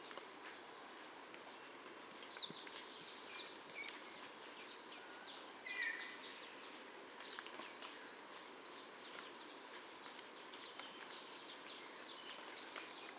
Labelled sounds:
Yellow-billed Lorikeet (Neopsittacus musschenbroekii)
- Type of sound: call